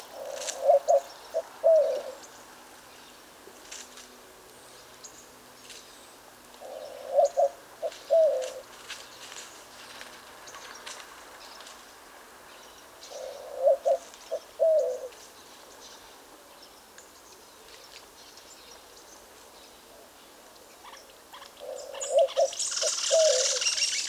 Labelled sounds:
White-winged Dove (Zenaida asiatica)
- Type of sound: song
- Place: Guadalupe Hidalgo, San Lorenzo Cacaotepec, Oaxaca, Mexico
- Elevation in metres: 1600
- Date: 2022-01-04 08:30